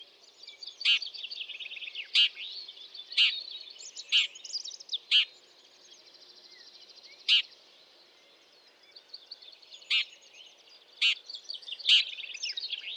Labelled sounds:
Red-backed Shrike (Lanius collurio)
- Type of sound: call, flight call
- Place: Fontainebleau, Seine-et-Marne, Île-de-France, France
- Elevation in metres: 130
- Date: 2020-05-18 06:00